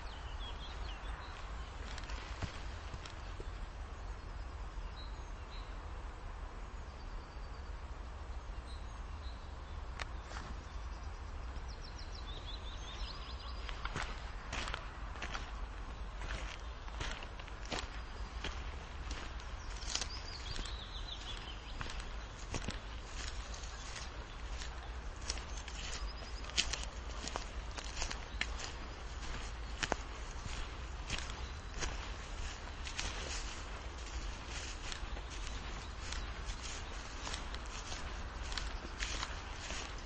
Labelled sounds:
Willow Warbler (Phylloscopus trochilus)
- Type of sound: song